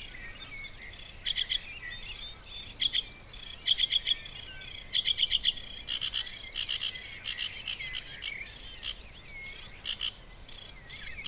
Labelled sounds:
Sedge Warbler (Acrocephalus schoenobaenus)
- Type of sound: song